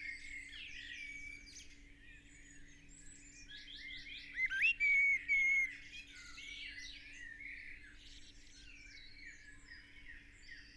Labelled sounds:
Common Blackbird (Turdus merula)
- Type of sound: song